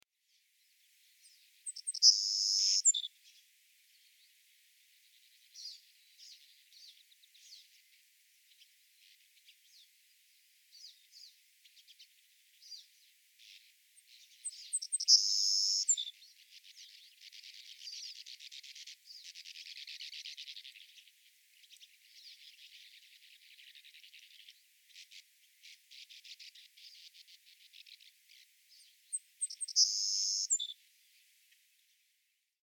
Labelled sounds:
Savannah Sparrow (Passerculus sandwichensis)
- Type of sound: song
- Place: Canoe Reach, Kinbasket Lake, British Columbia, Canada
- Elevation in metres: 750
- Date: 2014-06-12 08:30